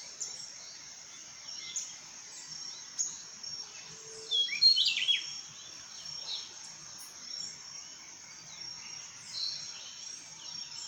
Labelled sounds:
Rufous-breasted Wren (Pheugopedius rutilus)
- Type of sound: song